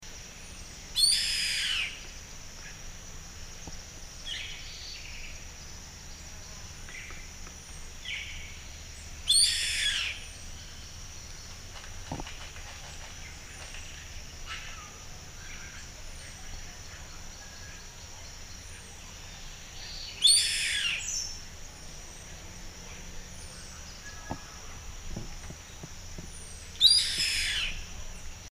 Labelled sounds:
Yellow-headed Caracara (Milvago chimachima)
- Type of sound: call
- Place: Reserva Ecológica dos Petroleiros, Tinguá, Nova Iguaçu, RJ, Brazil
- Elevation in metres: 98
- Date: 2011-11-11 15:30
- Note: Two individuals perched in the canopy of palm trees. They were taking turns calls